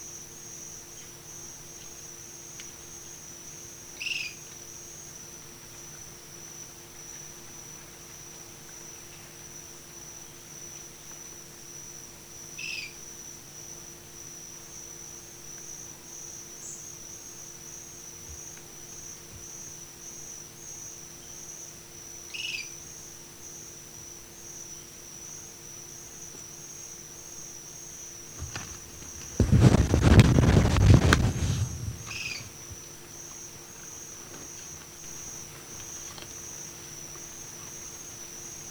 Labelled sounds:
Cinnamon-breasted Tody-Tyrant (Hemitriccus cinnamomeipectus)
- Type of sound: song